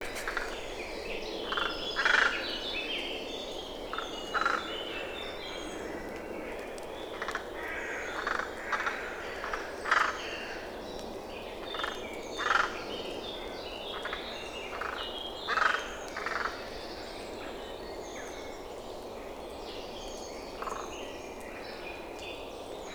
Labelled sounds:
Carrion Crow (Corvus corone)
- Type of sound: call
- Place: Northaw, Herts, United Kingdom
- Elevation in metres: 120
- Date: 2023-05-19 07:20